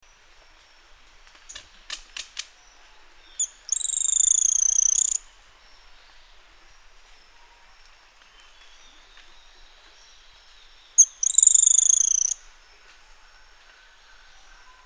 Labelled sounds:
Golden-crowned Spadebill (Platyrinchus coronatus)
- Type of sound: song
- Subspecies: coronatus
- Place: Explorer's Inn, Tambopata, Peru
- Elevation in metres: 150
- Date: 2011-04-10 07:00
- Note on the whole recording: natural vocalization; wing noise and songs from one of a highly agitated pair of birds. The wing noises were given during horizontal flights (with what appeared to be normal speed and normal wing speed) between perches about 2m up in small trees in an area with a fairly open understorey. The whole act appeared to be a display by one member of a pair to another, but I can't discount that it was an aggressive interaction between rival males. The second bird can be heard giving a different vocalization in the background at 46s